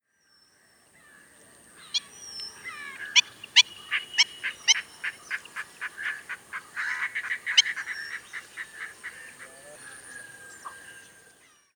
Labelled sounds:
Black-winged Stilt (Himantopus himantopus)
- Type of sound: call
- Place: Kuniyan Bridge കുണിയൻ പാലം (near Karivellur), Kasaragod, Kerala, India
- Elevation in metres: 0
- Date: 2021-10-28 11:00